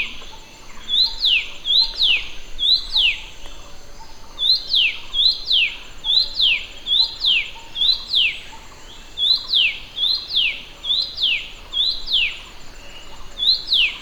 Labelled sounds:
Buff-breasted Babbler (Pellorneum tickelli)
- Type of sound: song